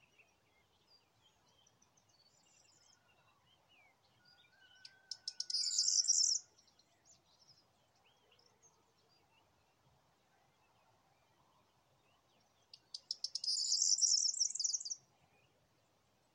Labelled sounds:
Corn Bunting (Emberiza calandra)
- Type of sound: song